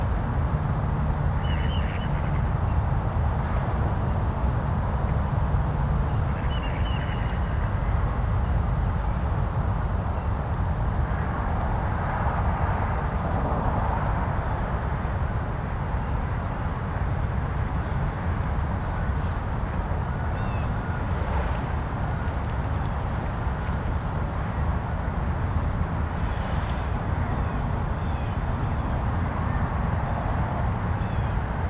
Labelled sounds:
American Black Duck (Anas rubripes)
- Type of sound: call
- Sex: male
- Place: East Windsor, Mercer County, New Jersey, United States
- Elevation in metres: 30
- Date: 2020-01-31 13:00